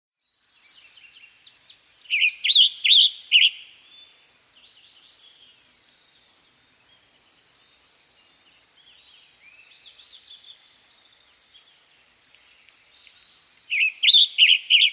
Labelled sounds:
Western Tanager (Piranga ludoviciana)
- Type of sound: song
- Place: Ellis Rd, Amador County, California, United States
- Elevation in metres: 1900
- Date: 2022-05-19 06:22